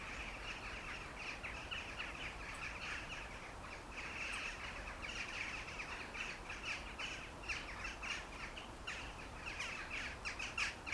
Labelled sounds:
Western Jackdaw (Coloeus monedula)
- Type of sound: call